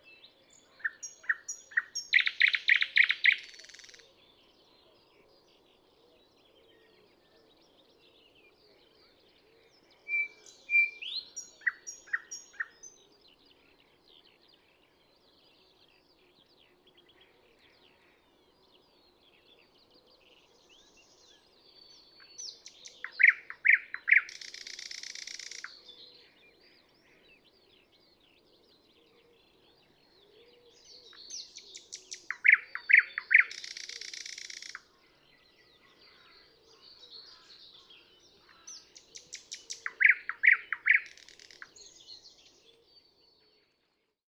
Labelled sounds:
Thrush Nightingale (Luscinia luscinia)
- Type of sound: song